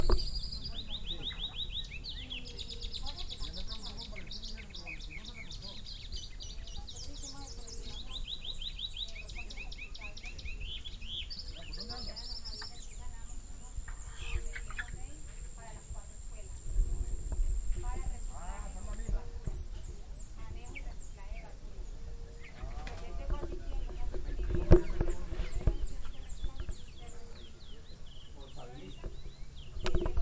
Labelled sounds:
Grey Seedeater (Sporophila intermedia)
- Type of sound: song
- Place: San José de Uré, San José de Uré, Córdoba, Colombia
- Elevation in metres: 80
- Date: 2016-08-17 08:00
- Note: One individual was Heard on bushes near forest edge. Recording distance was 6 meters